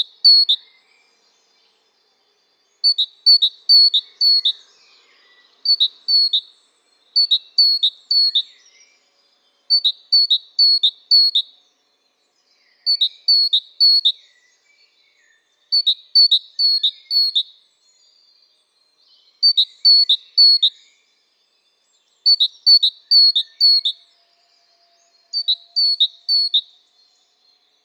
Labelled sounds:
Great Tit (Parus major)
- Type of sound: song